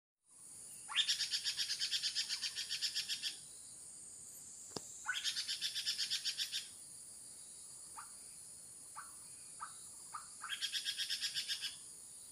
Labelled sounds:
Black-necklaced Scimitar Babbler (Erythrogenys erythrocnemis)
- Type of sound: alarm call, call
- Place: Fengbin Township, Hualien County, Taiwan Province, Taiwan
- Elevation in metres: 90
- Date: 2017-08-31 06:30
- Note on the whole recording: Thanks to Chie-Jen Jerome Ko helping identify species. The bird was calling and jumping in a very dense under-story bush . It has the shape and size of some Turdus sp.. The main repertoire is composed by 2 part: soft burps and loud screechings